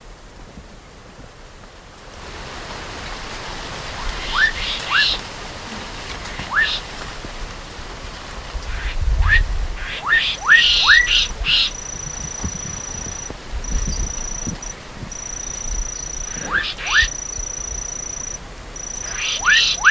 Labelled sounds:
Black-capped Donacobius (Donacobius atricapilla)
- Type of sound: call, song
- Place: Pilcomayo, Formosa, Argentina
- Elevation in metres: 80
- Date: 2018-04-17 11:00